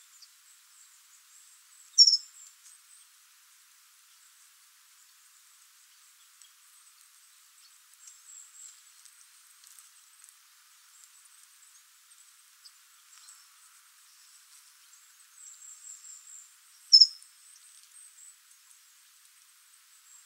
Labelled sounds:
Dunnock (Prunella modularis)
- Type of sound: call